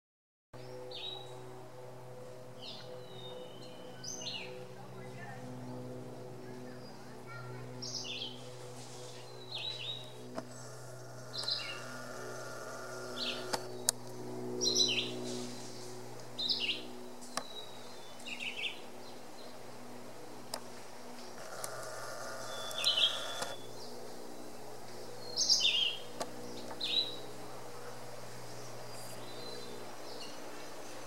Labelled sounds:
Red-eyed Vireo (Vireo olivaceus)
- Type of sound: call, song
- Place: Juneau, Juneau, Alaska, United States
- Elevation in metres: 10
- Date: 2014-06-15 18:52
- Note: Recorded with Panasonic Lumix camera and converted from .mp4 to .mp3 file with Zamzar conversion. Bird was singing in tall alders and cottonwood trees along Mendenhall River. Uncommon to rare bird in this region